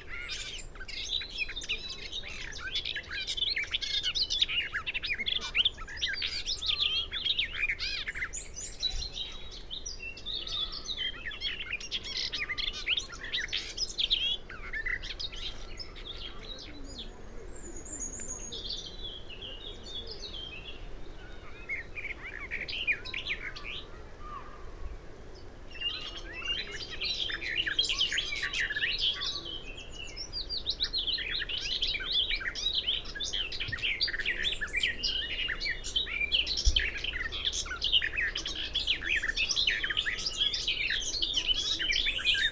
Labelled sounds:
Garden Warbler (Sylvia borin)
- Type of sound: song